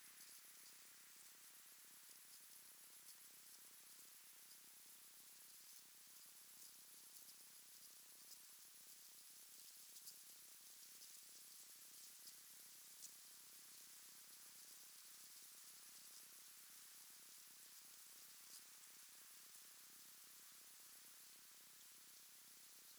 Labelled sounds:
Speckled Bush-cricket (Leptophyes punctatissima)
- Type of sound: calling song